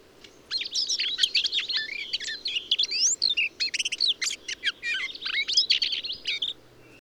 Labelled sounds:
Lesser Whitethroat (Curruca curruca)
- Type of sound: song
- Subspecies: blythi
- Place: near Akku, Kazakhstan
- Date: 2011-05-14 07:36